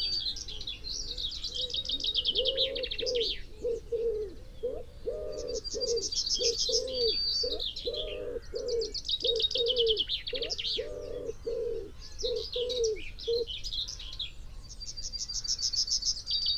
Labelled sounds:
Common Whitethroat (Curruca communis)
- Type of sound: song